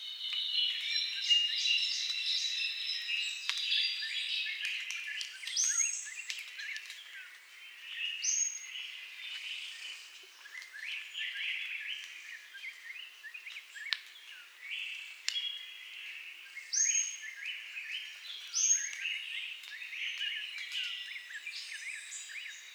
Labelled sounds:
Yellowish Flycatcher (Empidonax flavescens)
- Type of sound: call